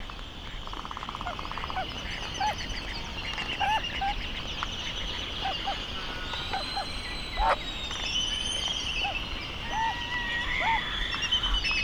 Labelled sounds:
Laysan Duck (Anas laysanensis)
- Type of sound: call
- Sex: female, male
- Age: adult
- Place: Brackish Seep, Sand Island, Midway Atoll, United States
- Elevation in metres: 10
- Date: 2022-04-24 11:00
- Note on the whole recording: Gentler calls that run for the duration of the clip is a female. A male also calls throughout the clip, but gets louder towards the end of the recording